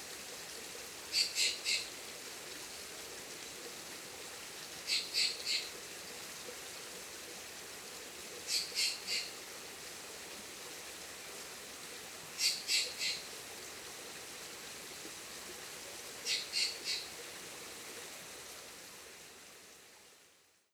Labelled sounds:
Pale-breasted Thrush (Turdus leucomelas)
- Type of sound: call